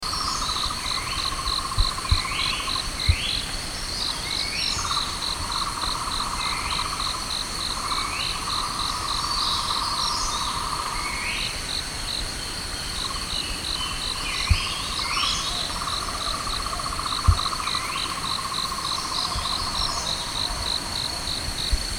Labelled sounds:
Rusty-breasted Whistler (Pachycephala fulvotincta)
- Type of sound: call
- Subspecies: javana
- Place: Bedugul, Tabanan, Bali, Indonesia
- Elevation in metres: 1400
- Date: 2017-03-19 08:00
- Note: 2 birds answering each other